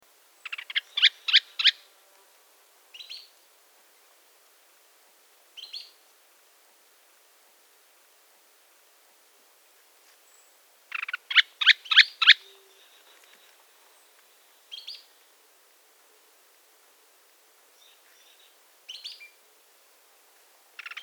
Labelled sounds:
Russet-bellied Spinetail (Synallaxis zimmeri)
- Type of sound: song
- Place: San Damian, Ancash, Peru
- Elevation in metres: 1500
- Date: 2010-01-26 12:00